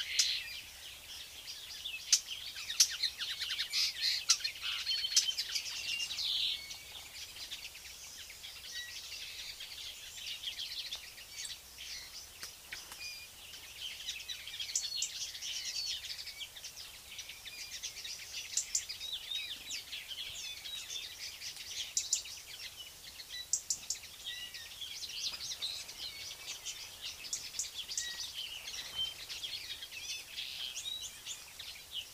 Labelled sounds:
Common Linnet (Linaria cannabina)